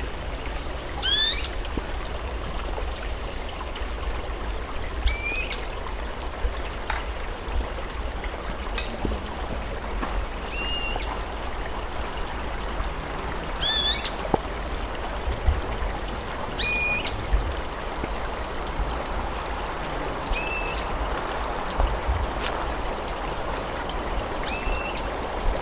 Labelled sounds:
Eared Quetzal (Euptilotis neoxenus)